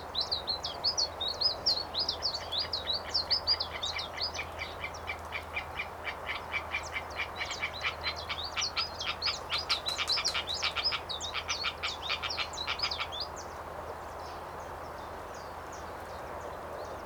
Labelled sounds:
Common Chiffchaff (Phylloscopus collybita)
- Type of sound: song